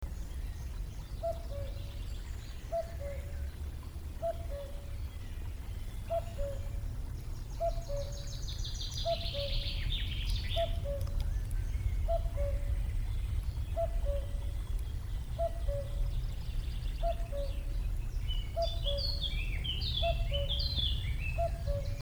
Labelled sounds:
Common Cuckoo (Cuculus canorus)
- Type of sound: song
- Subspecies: canorus
- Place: Marais de l'Etournel, Pougny, Ain, France
- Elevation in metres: 340
- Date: 2007-06-11